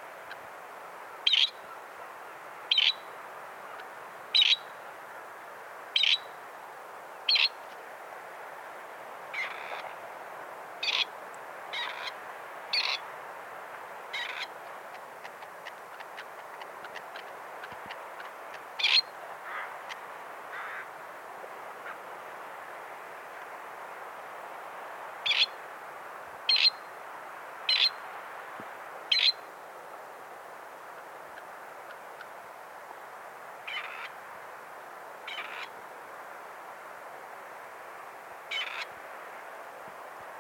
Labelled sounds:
Grey Partridge (Perdix perdix)
- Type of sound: call